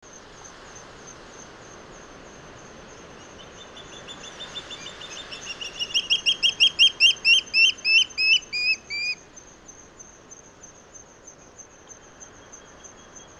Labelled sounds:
Senegal Thick-knee (Burhinus senegalensis)
- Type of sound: call
- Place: Foundiougne, Fatick, Senegal
- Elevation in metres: 0
- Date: 2007-01-28 17:30